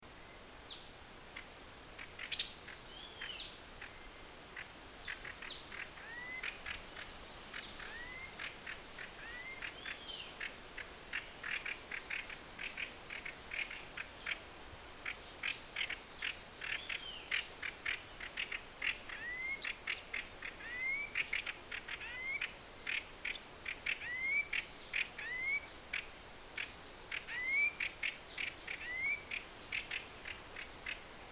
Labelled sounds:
Puff-throated Babbler (Pellorneum ruficeps)
- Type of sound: call
- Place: Andong Bor Community Forest, Oddar Meanchey Province, Cambodia
- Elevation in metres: 60
- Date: 2010-11-09 07:55